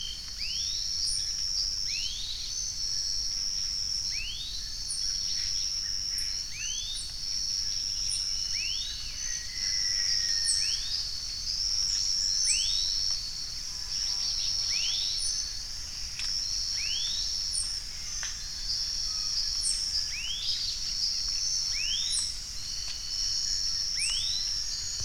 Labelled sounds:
Long-tailed Tyrant (Colonia colonus)
- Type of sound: call
- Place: Carajás, Salobo area, Pará, Brazil
- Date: 2005-01-19 07:45
- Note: ID certainty 100%. (Archiv. tape 355 side B track 34 seq. A)